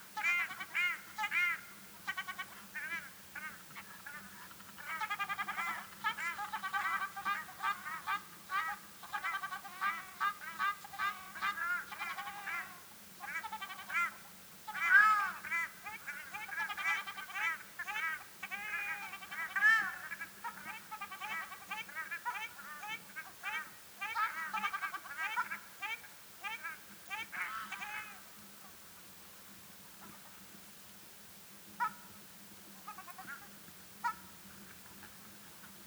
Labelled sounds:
Ruddy Shelduck (Tadorna ferruginea)
- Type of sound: call